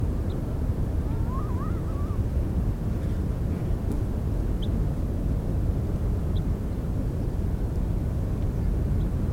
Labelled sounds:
Ortolan Bunting (Emberiza hortulana)
- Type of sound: flight call
- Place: Telpost De Vulkaan, Den Haag, Zuid-Holland, Netherlands
- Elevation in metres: 30
- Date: 2021-09-05 09:25